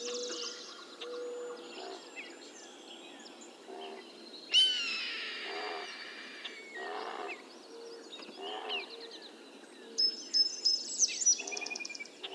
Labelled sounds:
Great Blue Heron (Ardea herodias)
- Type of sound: alarm call